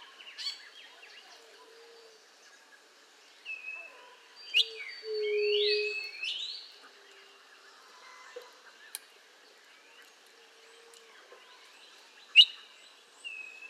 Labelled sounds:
Streak-backed Oriole (Icterus pustulatus)